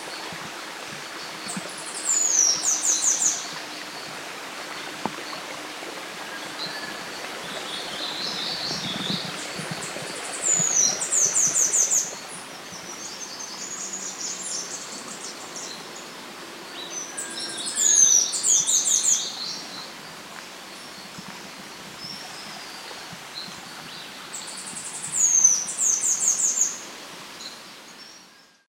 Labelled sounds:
Montane Woodcreeper (Lepidocolaptes lacrymiger)
- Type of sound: song